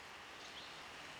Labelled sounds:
Pallas's Leaf Warbler (Phylloscopus proregulus)
- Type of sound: call
- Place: Arrondissement de Montpellier (near Sète), Hérault, Occitanie, France
- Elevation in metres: 50
- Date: 2023-04-21 08:00